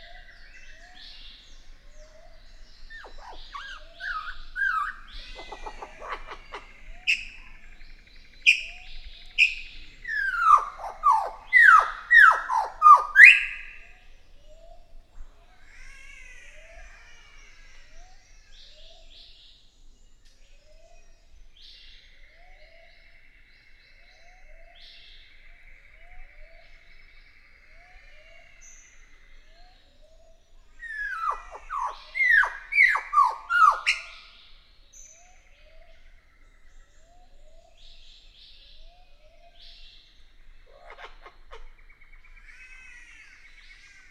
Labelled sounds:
Albert's Lyrebird (Menura alberti)
- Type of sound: song